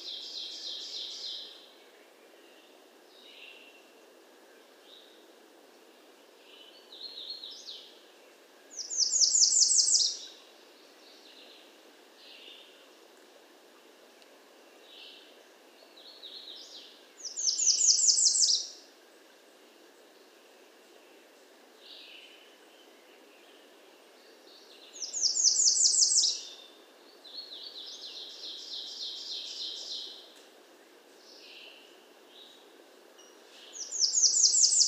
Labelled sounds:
American Redstart (Setophaga ruticilla)
- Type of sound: song